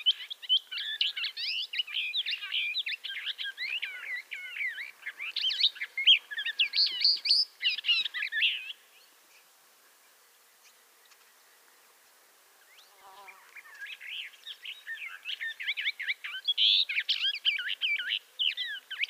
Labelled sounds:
Grey Thrasher (Toxostoma cinereum)
- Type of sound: song